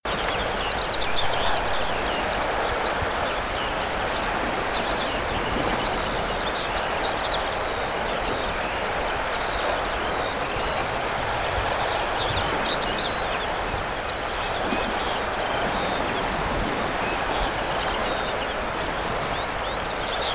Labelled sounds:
Meadow Pipit (Anthus pratensis)
- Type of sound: call
- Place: Gedser Odde, Gedser Point, most southern point of Scandinavia, Denmark
- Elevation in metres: 10
- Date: 2013-06-08 04:55
- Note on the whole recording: A breeding pair of meadow pipit is carrying food to one of their young hiding among the dens herbs